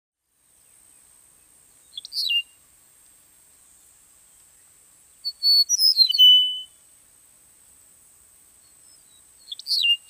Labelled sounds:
Eastern Meadowlark (Sturnella magna)
- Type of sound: call, song
- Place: River Lakes Conservation Area near Viera, Brevard Co, Florida, United States
- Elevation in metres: 0
- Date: 2017-06-25 09:38
- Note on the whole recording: single bird on fence calling and singing